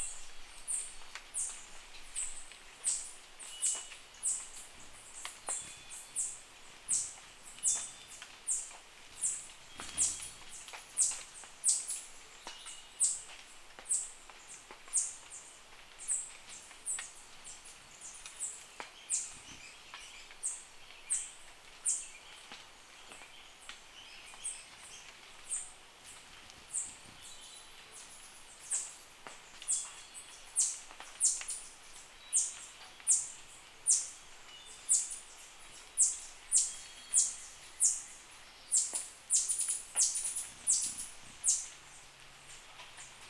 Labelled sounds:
Dusky Bush Tanager (Chlorospingus semifuscus)
- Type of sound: song
- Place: Nanegalito (near Tandayapa), Distrito Metropolitano de Quito, Pichincha, Ecuador
- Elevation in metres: 1900
- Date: 2023-11-16 16:59